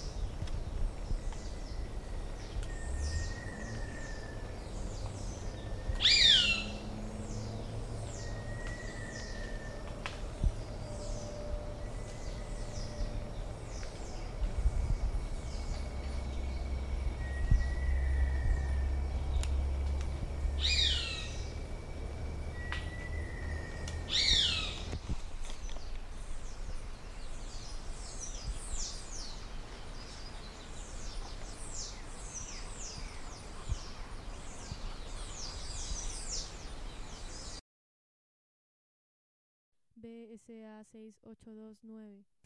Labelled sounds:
Little Tinamou (Crypturellus soui)